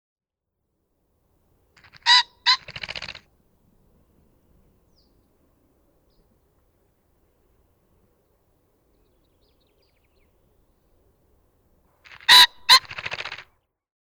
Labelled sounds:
Common Pheasant (Phasianus colchicus)
- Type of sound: call
- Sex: male
- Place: Stange, Hedmark, Norway
- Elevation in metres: 150
- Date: 2014-04-16 14:30